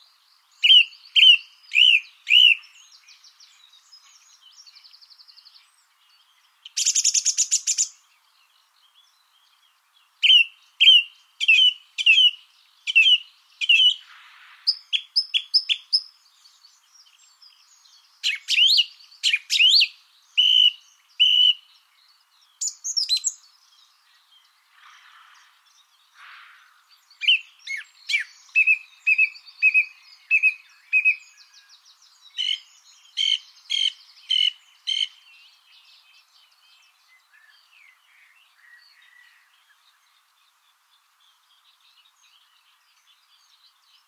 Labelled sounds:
Song Thrush (Turdus philomelos)
- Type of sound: song